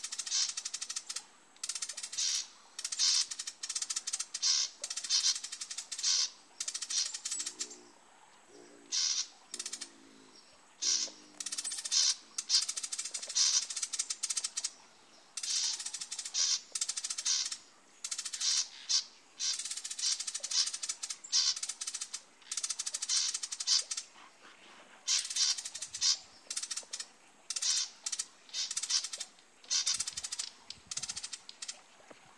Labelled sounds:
Sinaloa Wren (Thryophilus sinaloa)